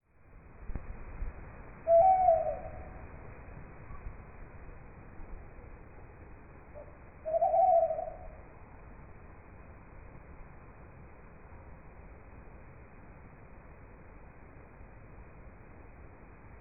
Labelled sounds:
Tawny Owl (Strix aluco)
- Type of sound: song
- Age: adult
- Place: Alvega e Concavada (near Concavada), Abrantes, Santarém, Portugal
- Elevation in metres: 60
- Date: 2021-01-27 18:30